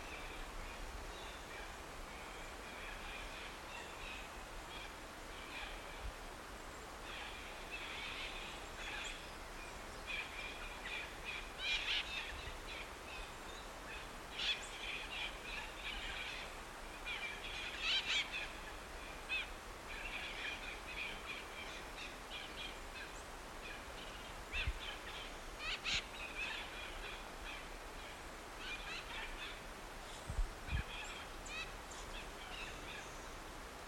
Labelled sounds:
Golden-plumed Parakeet (Leptosittaca branickii)
- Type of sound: call